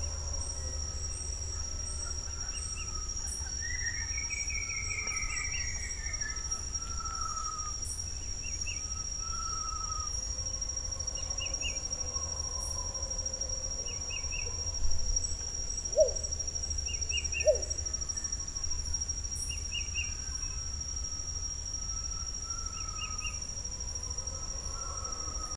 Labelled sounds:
Mottled Owl (Strix virgata)
- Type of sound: song